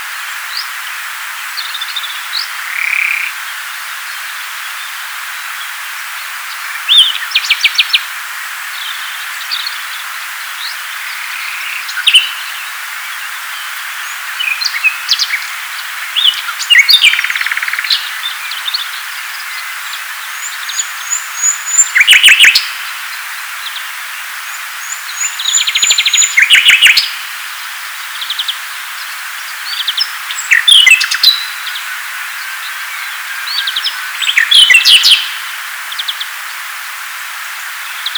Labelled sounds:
Common Nightingale (Luscinia megarhynchos)
- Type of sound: song